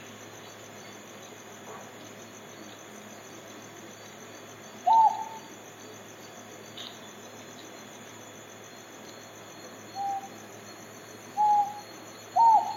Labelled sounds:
Pemba Scops Owl (Otus pembaensis)
- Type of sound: song